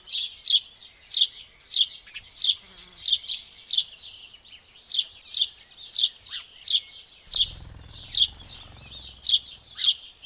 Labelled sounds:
House Sparrow (Passer domesticus)